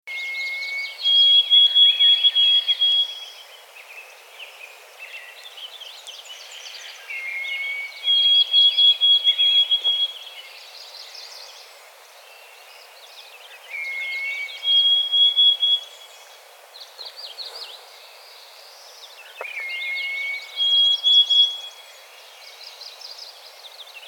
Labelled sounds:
White-throated Sparrow (Zonotrichia albicollis)
- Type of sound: song
- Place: Gunflint Trail, Cook Co., Minnesota, United States
- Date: 2007-06-12 04:20